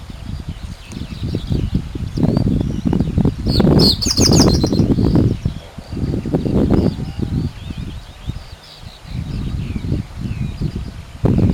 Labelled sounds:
Common Reed Bunting (Emberiza schoeniclus)
- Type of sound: song